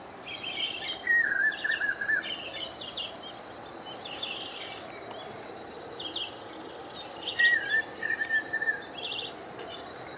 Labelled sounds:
Caatinga Puffbird (Nystalus maculatus)
- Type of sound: song
- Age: adult
- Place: Parque Estadual Altamiro de Moura Pacheco, Goianápolis, Goiás, Brazil
- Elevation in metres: 800
- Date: 2022-11-05 7:21
- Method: in the hand